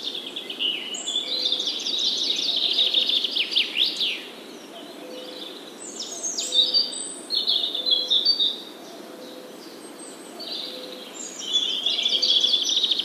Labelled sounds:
European Robin (Erithacus rubecula)
- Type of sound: song